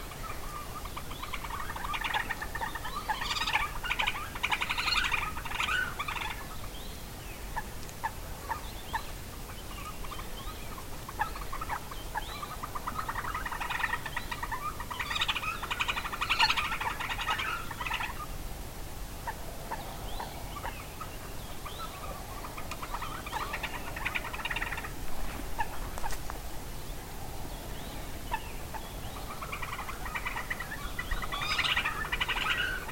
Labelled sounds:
Black Crake (Zapornia flavirostra)
- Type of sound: call
- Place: Somerset East, Western District, Eastern Cape, South Africa
- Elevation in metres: 600
- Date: 2017-05-26 08:30